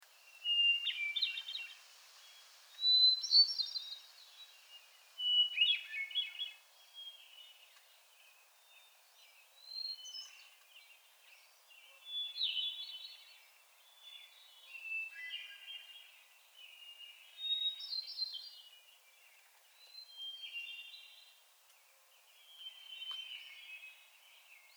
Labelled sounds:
Hermit Thrush (Catharus guttatus)
- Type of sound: dawn song, song
- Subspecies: auduboni
- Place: Clark Peak area, Pinaleño Mountains, Graham County, Arizona, United States
- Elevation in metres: 2700
- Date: 2020-06-11 04:41